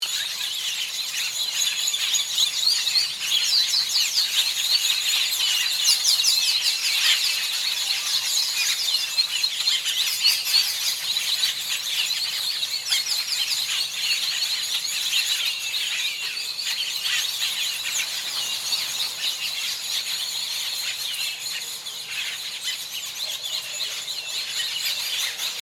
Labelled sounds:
Carib Grackle (Quiscalus lugubris)
- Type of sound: call
- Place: Riohacha, Riohacha, La Guajira, Colombia
- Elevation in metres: 0
- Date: 2023-08-17 05:30
- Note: Massive flock of hundreds just before dawn in trees along beach